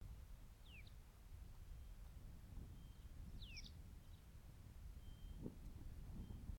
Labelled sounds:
Arabian Lark (Eremalauda eremodites)
- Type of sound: alarm call
- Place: AlUla, Al Madinah Province, Saudi Arabia
- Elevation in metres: 950
- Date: 2020-12-11 09:30